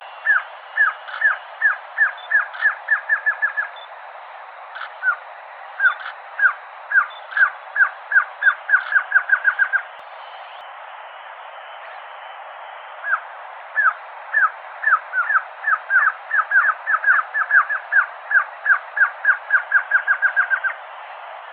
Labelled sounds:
Glossy Antshrike (Sakesphorus luctuosus)
- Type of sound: song
- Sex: female, male
- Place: Cristalino Jungle Lodge, MT, Brazil
- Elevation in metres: 260
- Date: 2018-08-26 15:00
- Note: Pair singing, female sings first, then male, then both in unison